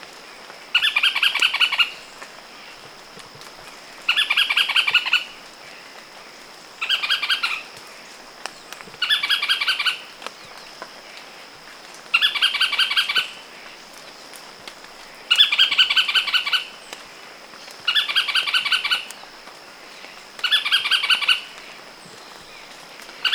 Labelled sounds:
White-eyed Foliage-gleaner (Automolus leucophthalmus)
- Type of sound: canto